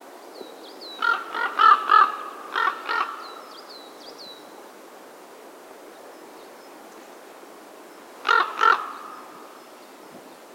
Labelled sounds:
Northern Raven (Corvus corax)
- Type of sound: call
- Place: Garmisch-Partenkirchen (near Ettaler Forst), Oberbayern, Bayern, Germany
- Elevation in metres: 1400
- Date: 2016-03-30 11:00